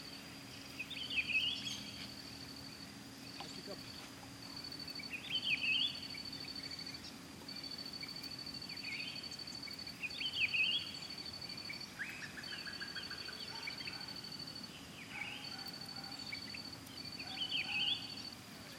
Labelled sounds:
Rufous-browed Peppershrike (Cyclarhis gujanensis)
- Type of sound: song
- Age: adult
- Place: Caturaí-Goiás Rio dos peixes, Brazil
- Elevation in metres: 700
- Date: 2023-05-09 9:21
- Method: in the hand
- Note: Play back do Celeus obrieni ao fundo